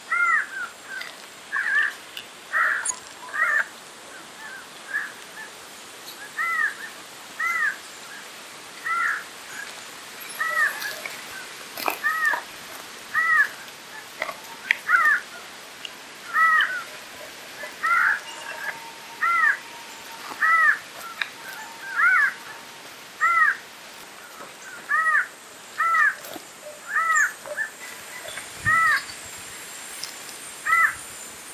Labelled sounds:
Variable Antshrike (Thamnophilus caerulescens)
- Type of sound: call
- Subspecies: cearensis
- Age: adult
- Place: Reserva Biológica de Pedra Talhada, Quebrangulo, Alagoas, Brazil
- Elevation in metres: 600
- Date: 2022-01-10 11:14